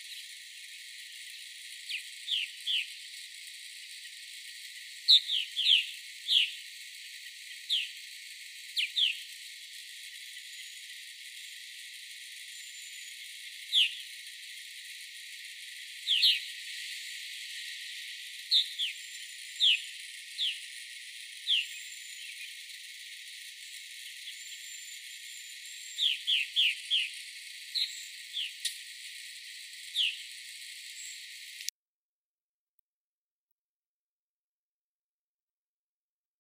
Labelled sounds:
Purple Martin (Progne subis)
- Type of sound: alarm call, call, flight call
- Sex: male
- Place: Felton, Kent County, Delaware, United States
- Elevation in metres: 10
- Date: 2016-06-07 19:00
- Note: Several birds calling and flying overhead as I checked the nests. I didn't see any females call, but they may have. Filtered under 2khz